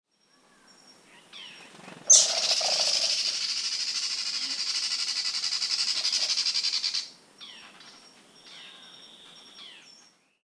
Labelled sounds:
Ceara Gnateater (Conopophaga cearae)
- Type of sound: canto
- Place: RPPN Pedra D'Anta, Lagoa dos Gatos-PE, Pernambuco, Brazil
- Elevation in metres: 595
- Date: 2017-06-09 10:25